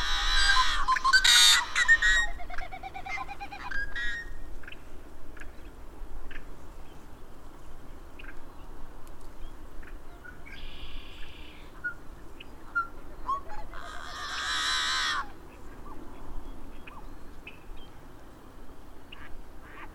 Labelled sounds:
Yellow-headed Blackbird (Xanthocephalus xanthocephalus)
- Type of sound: song